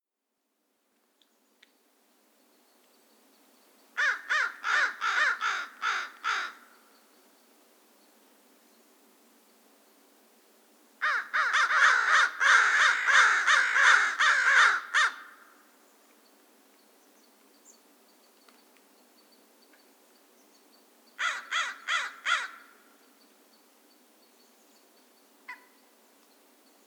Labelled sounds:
American Crow (Corvus brachyrhynchos)
- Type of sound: call
- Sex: female, male
- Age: adult
- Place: Cambria, San Luis Obispo County, California, United States
- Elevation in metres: 80
- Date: 2020-11-01 15:32
- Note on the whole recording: About 50 individuals in this Murder of Crows at the top of a dead Monterey Pine tree. These crows had just flown in to this location about 5 minutes before I recorded them. The tapping is from a Haiy Woodpecker on a nearby tree. (iXY Röde cardioid stereo mic, iphone 5s, Röde Rec app)